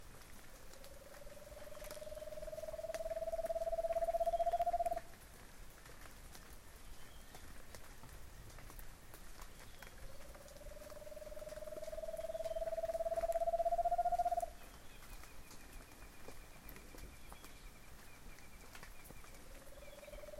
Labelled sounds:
Undulated Antpitta (Grallaria squamigera)
- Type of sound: song
- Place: Reserva Yanacocha, Volcan Pichincha, Pichincha, Ecuador
- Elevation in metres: 3530
- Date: 2011-03-17 18:09
- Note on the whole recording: After playback. Distance to mic. 6m, seen as close as 2m